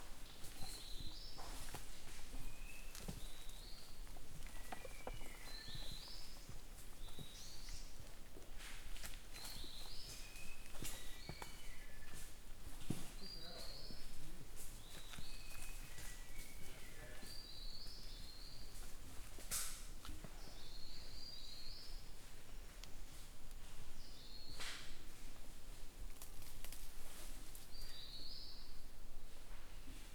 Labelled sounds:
Grey-headed Canary-flycatcher (Culicicapa ceylonensis)
- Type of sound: song
- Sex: male
- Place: Protection forest, second point count on forest interior, Laos university demostration forest, Vientiane Prefecture, Laos
- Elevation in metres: 360
- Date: 2018-11-06 08:00
- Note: Male heard on forest interior in forest dominated by bamboo from understory I would say